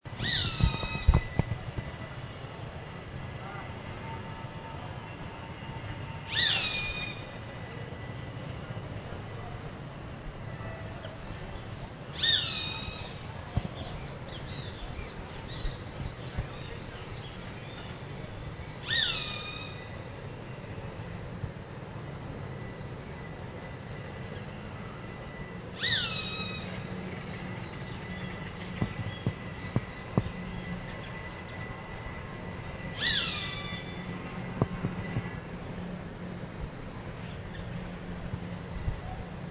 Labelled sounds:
Roadside Hawk (Rupornis magnirostris)
- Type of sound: call
- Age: adult
- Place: São Paulo, São Paulo, São Paulo, Brazil
- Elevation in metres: 800
- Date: 2021-01-19 11:00
- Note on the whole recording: Adult Roadside Hawk calling from a tree along Rua Dr. Artur Orlando da Silva. Adult and Immature birds have been photographed in the area